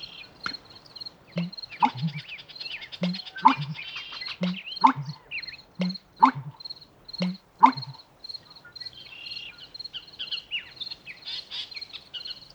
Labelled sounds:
American Bittern (Botaurus lentiginosus)
- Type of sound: song